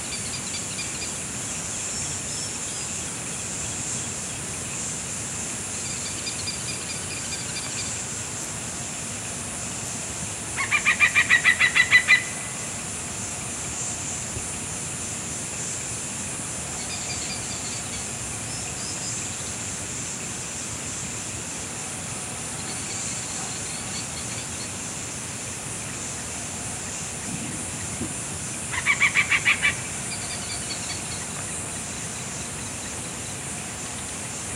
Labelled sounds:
Black-chested Buzzard-Eagle (Geranoaetus melanoleucus)
- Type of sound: call